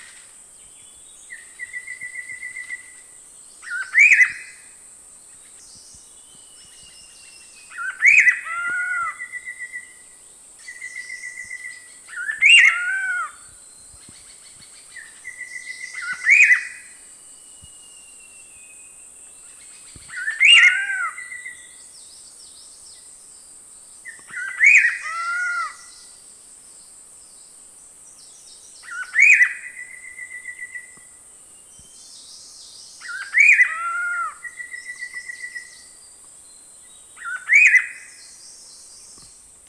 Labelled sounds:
Silver-eared Laughingthrush (Trochalopteron melanostigma)